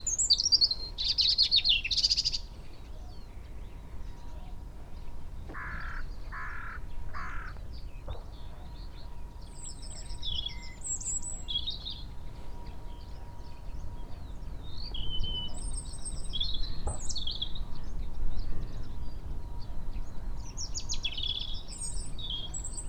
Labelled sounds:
European Robin (Erithacus rubecula)
- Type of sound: song
- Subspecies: melophilus
- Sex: male
- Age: adult
- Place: Ryedale District (near West Lutton), North Yorkshire, England, United Kingdom
- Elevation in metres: 80
- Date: 2023-03-19 08:05